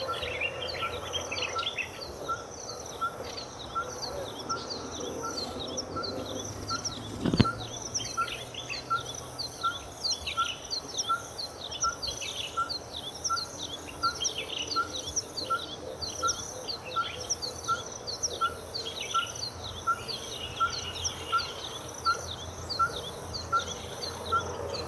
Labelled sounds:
Yellow-fronted Tinkerbird (Pogoniulus chrysoconus)
- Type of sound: song
- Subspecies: chrysoconus
- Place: Shai Hills Reserve, Ghana
- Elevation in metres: 30
- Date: 2021-10-28 09:00